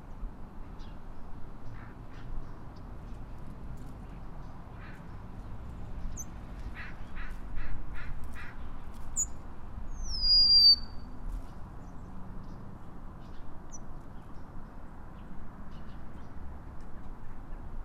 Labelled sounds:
Golden-crowned Sparrow (Zonotrichia atricapilla)
- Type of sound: individuals